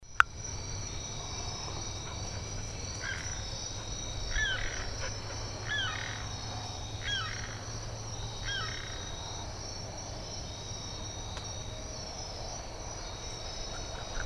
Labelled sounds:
Limpkin (Aramus guarauna)
- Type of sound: song
- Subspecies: dolosus
- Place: Zamorano University campus, aquaculture area, San Antonio de Oriente, Francisco Morazan, Honduras
- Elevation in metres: 750
- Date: 2014-11-09 17:30
- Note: Loud wailing call, given from about 100 m away